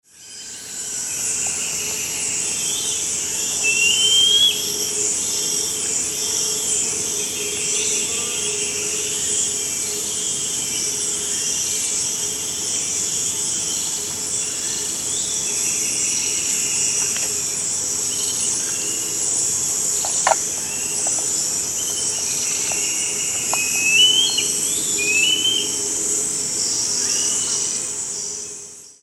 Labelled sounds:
Semiplumbeous Hawk (Leucopternis semiplumbeus)
- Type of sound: call
- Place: Esmeraldas: Humedal de Yalare, Ecuador
- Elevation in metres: 20
- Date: 2002-02-16 9:20